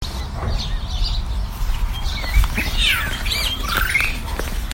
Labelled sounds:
Blue Mockingbird (Melanotis caerulescens)
- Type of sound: call
- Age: adult
- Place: Ajijic, Chapala, Jalisco, Mexico
- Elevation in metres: 1500
- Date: 2019-02-18 15:00
- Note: Recorded with Voice Memos on iPhone7, normalized to -3dB and converted to mp3. Beginning and end trimmed to remove noises by the recordist but otherwise no modifications. Bird was calling from the interior of a thicket of bougainvillea in a palm tree